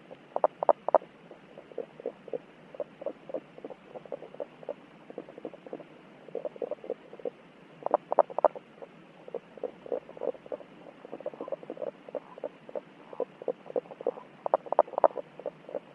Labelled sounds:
Common Spadefoot (Pelobates fuscus)
- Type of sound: advertisement call